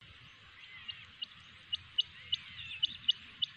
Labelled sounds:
Harlequin Quail (Coturnix delegorguei)
- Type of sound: call
- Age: adult
- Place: Mandegee farm, oloitoktok, Kenya
- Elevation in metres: 1500
- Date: 2021-01-18 17:00
- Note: bird seen moving in short grassy plain